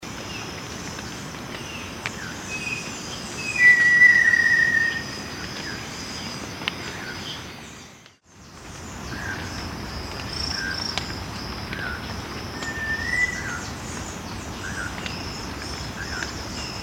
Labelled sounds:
Little Tinamou (Crypturellus soui)
- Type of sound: duet
- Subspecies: harterti
- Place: Pichincha: Río Guaycuyacu, Ecuador
- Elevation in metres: 550
- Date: 2008-02-17 06:15
- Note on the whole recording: Edge of humid secondary forest